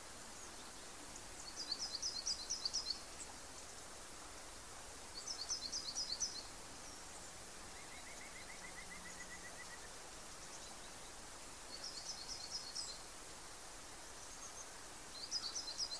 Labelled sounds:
Coal Tit (Periparus ater)